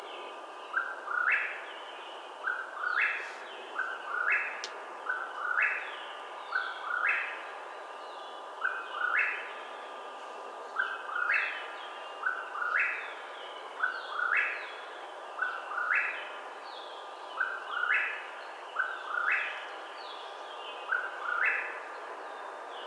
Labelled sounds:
Mexican Whip-poor-will (Antrostomus arizonae)
- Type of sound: song
- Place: Lomas de Bezares Miguel Hidalgo Mexico city, Mexico
- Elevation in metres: 2500
- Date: 2022-04-03 05:30